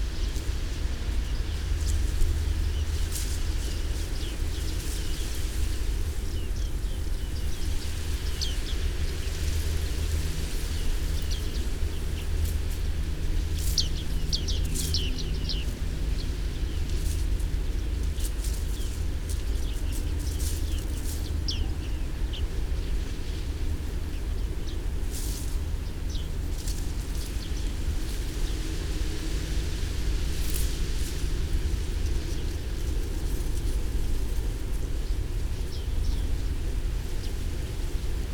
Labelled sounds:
Bearded Reedling (Panurus biarmicus)
- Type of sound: call